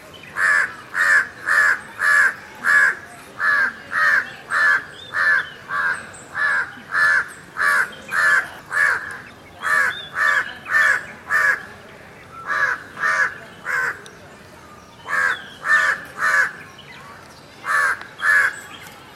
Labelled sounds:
Indian Jungle Crow (Corvus culminatus)
- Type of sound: call
- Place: Botanical Garden, Ooty, Nilgiris, Tamil Nadu, India
- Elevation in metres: 2200
- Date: 2015-06-06 11:00